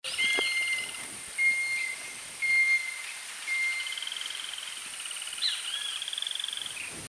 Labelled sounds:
Whistling Heron (Syrigma sibilatrix)
- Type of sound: call
- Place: Reserva Ecológica de Guapi Açu (REGUA), RJ, Brazil
- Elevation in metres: 30
- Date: 2017-09-21 12:30